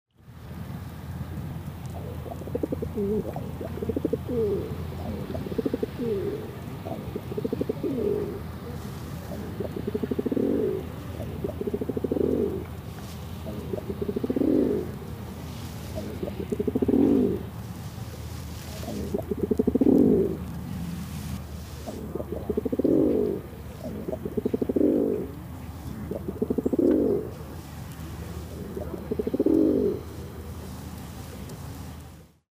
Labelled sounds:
Rock Dove (Columba livia)
- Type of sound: song
- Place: J Street Marina, Chula Vista, San Diego Co, California, United States
- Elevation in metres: 0
- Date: 2016-12-31 08:59